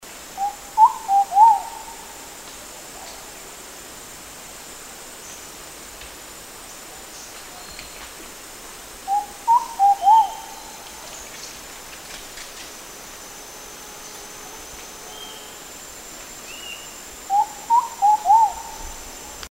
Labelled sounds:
Short-billed Pigeon (Patagioenas nigrirostris)
- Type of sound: song
- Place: La Tirimbina Lodge, Costa Rica
- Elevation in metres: 160
- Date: 2014-01-11 10:30